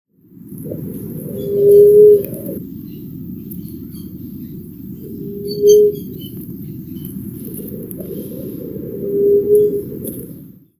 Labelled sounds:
Grey-fronted Dove (Leptotila rufaxilla)
- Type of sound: call
- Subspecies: reichenbachii
- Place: Goiânia, Goiânia, Goiás, Brazil
- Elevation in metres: 800
- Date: 2018-02-11 09:30
- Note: The quality of the recording is low, but I think I got a good result, both because of the rarity of this species in the area and how hard is to record a voice of a dove